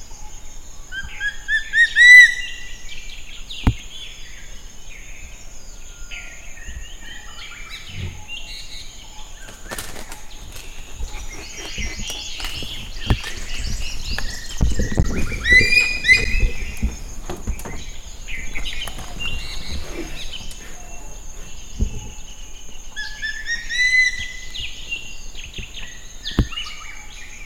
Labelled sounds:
Changeable Hawk-Eagle (Nisaetus cirrhatus)